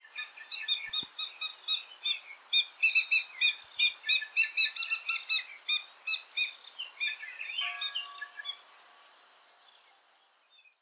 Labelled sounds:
River Lapwing (Vanellus duvaucelii)
- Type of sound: call
- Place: Phachalern Farm (Mekong), Sangthong, Vientiane Prefecture, Laos
- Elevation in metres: 180
- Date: 2022-03-28 06:30
- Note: One of two birds (presumably a pair) calling during a short flight